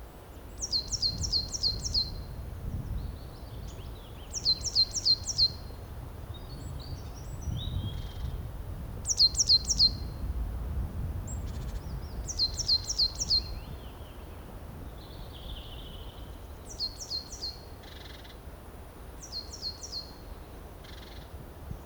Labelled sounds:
Coal Tit (Periparus ater)
- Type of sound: song